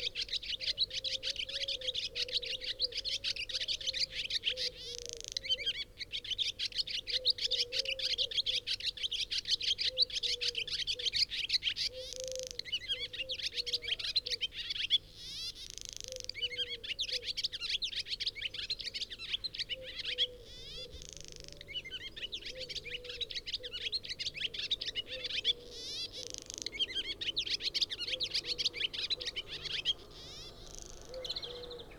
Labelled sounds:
Barn Swallow (Hirundo rustica)
- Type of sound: song